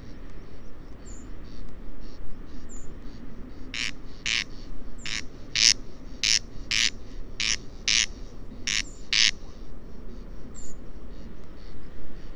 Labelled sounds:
Corn Crake (Crex crex)
- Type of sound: song
- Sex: male
- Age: adult
- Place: Tory Island, County Donegal, County Donegal, Ireland
- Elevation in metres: 10
- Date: 2023-06-16 23:30